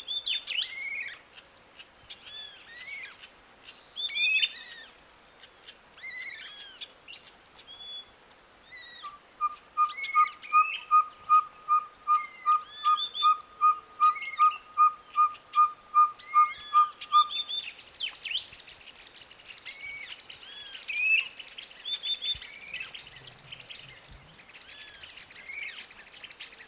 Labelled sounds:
Ferruginous Pygmy Owl (Glaucidium brasilianum)
- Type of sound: call